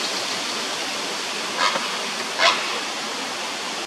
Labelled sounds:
Great Blue Heron (Ardea herodias)
- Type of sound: call
- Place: Thérèse-De Blainville Regional County Municipality (near Rosemère), Laurentides, Quebec, Canada
- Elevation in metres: 20
- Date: 2023-07-12 08:30